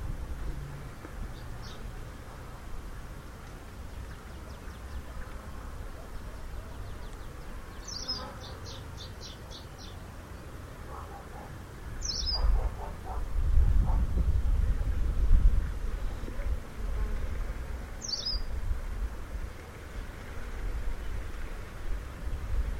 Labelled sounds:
Berthelot's Pipit (Anthus berthelotii)
- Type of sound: song